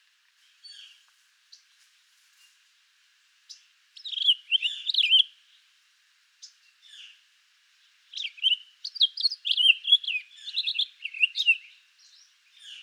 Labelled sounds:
Townsend's Solitaire (Myadestes townsendi)